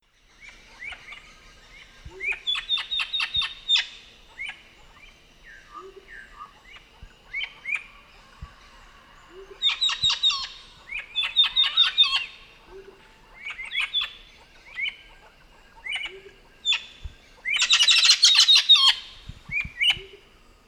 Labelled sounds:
Red-fan Parrot (Deroptyus accipitrinus)
- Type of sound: call, song
- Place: Xinguara, Xinguara, Pará, Brazil
- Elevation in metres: 240
- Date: 2018-10-12 07:14